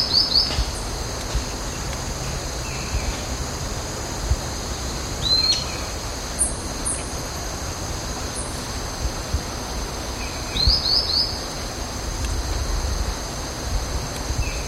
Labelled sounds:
White-lored Tyrannulet (Ornithion inerme)
- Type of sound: song